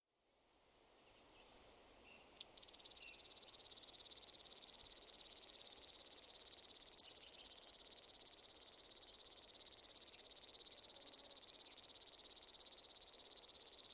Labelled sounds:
River Warbler (Locustella fluviatilis)
- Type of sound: song
- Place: Barkarö, Västerås, Västmanlands län, Sweden
- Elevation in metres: 20
- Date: 2022-07-02 22:30